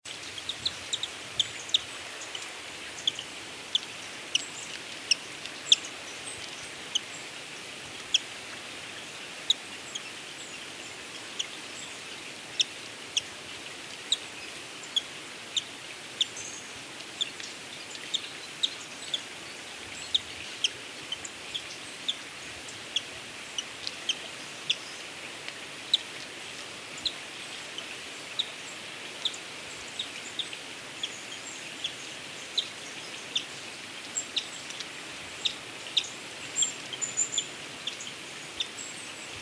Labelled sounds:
White-throated Treerunner (Pygarrhichas albogularis)
- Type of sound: call
- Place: Laguna Rosada, Parque Nacional Lanín, San Martín de Los Andes, Neuquén, Argentina
- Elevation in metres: 970
- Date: 2018-07-21 14:30
- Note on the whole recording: DCB 749-14